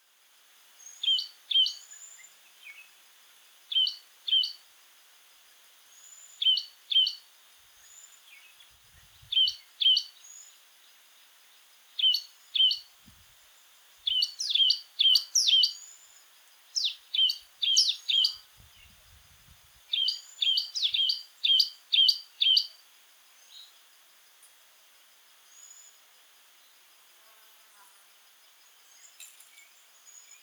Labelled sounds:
Hill Prinia (Prinia superciliaris)
- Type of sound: song
- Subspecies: klossi
- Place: Tad Fane, Paksong KM38, Champasak, Laos
- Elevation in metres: 950
- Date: 2024-03-10 10:15